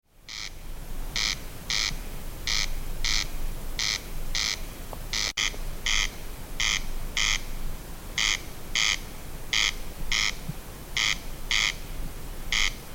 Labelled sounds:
Corn Crake (Crex crex)
- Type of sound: song
- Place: Eksjö, Jönköping County, Sweden
- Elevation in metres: 50
- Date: 2014-06-02 23:00